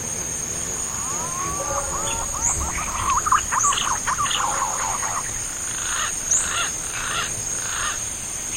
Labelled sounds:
Pink-necked Green Pigeon (Treron vernans)
- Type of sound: song
- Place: Meru Valley, Ipoh, Kinta, Perak, Malaysia
- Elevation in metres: 80
- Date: 2013-08-30 09:30